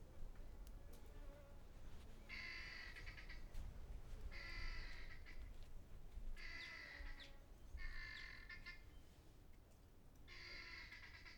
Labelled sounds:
Helmeted Guineafowl (Numida meleagris)
- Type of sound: alarm call
- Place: Maruleng (near Hoedspruit), Mopani, Limpopo, South Africa
- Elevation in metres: 500
- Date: 2023-01-10 07:00